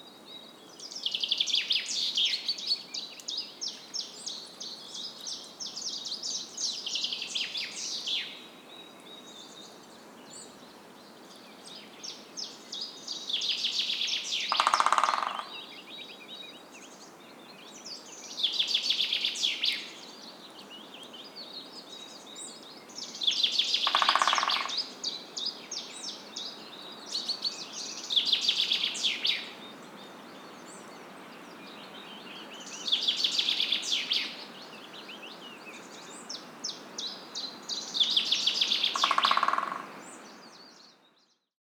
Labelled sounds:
Great Spotted Woodpecker (Dendrocopos major)
- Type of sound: drumming